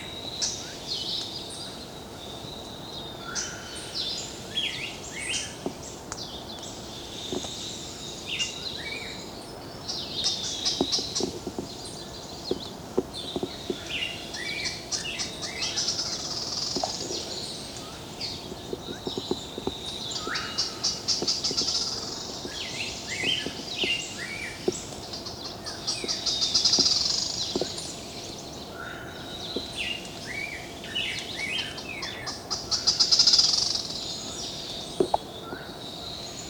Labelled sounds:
Rufous-necked Foliage-gleaner (Syndactyla ruficollis)
- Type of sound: song